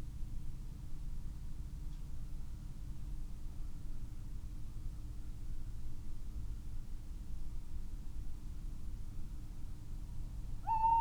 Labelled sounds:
Tawny Owl (Strix aluco)